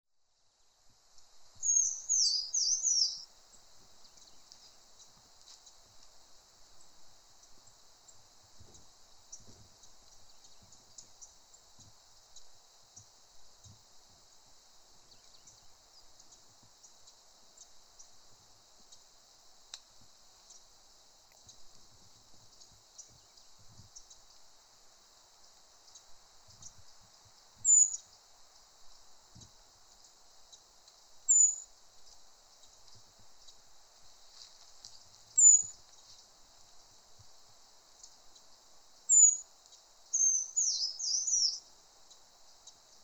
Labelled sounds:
Brown Creeper (Certhia americana)
- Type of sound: song
- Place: Area Natural Protegida La Montañona, Chalatenango, El Salvador
- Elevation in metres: 1400
- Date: 2014-01-30 10:00